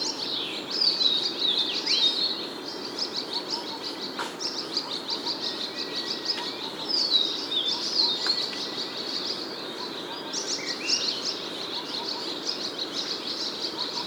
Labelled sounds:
Taiwan Yuhina (Yuhina brunneiceps)
- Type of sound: call